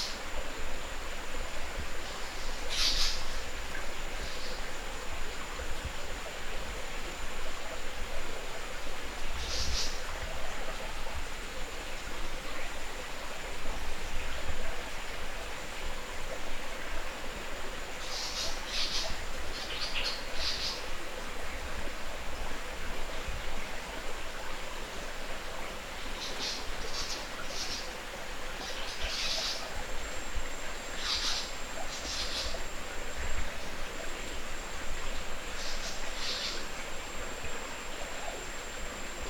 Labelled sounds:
Rarotonga Monarch (Pomarea dimidiata)